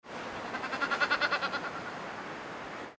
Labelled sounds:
Peruvian Booby (Sula variegata)
- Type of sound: call, flight call
- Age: adult
- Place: Algarrobo, San Antonio Province, Valparaíso, Chile
- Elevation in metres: 10
- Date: 2021-03-03 19:00